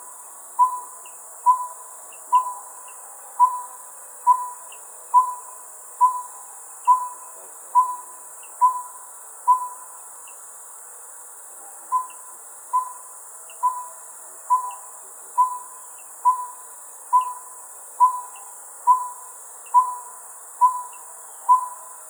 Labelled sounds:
Red-rumped Tinkerbird (Pogoniulus atroflavus)
- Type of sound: song